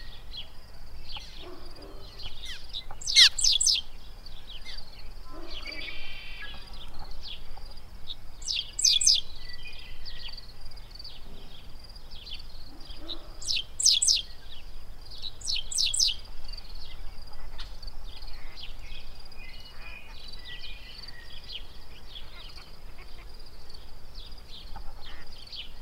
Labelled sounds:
Dickcissel (Spiza americana)
- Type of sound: song